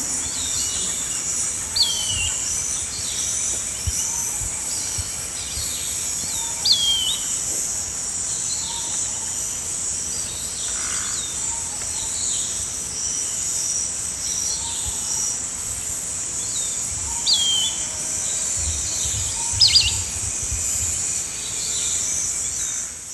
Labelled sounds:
Rusty-margined Flycatcher (Myiozetetes cayanensis)